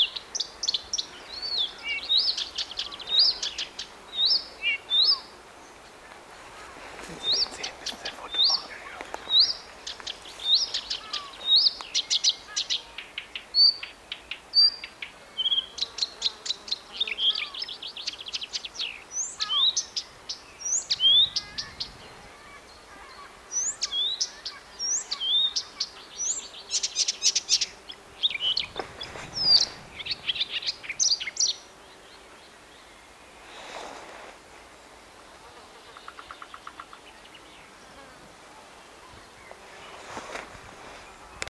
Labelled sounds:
Blyth's Reed Warbler (Acrocephalus dumetorum)
- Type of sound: song